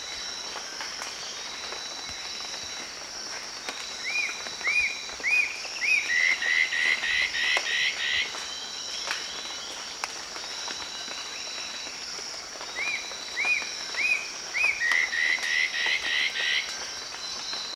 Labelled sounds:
Pearly Antshrike (Megastictus margaritatus)
- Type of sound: song